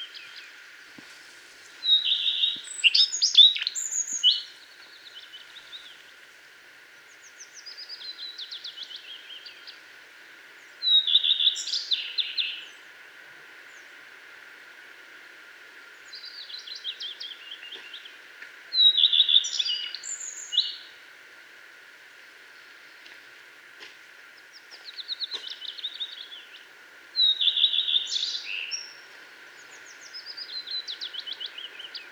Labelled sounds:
Common Redstart (Phoenicurus phoenicurus)
- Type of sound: song